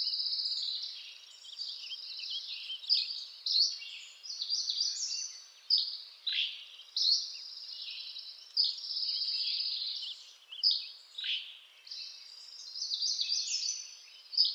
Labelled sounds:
American Dusky Flycatcher (Empidonax oberholseri)
- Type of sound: dawn song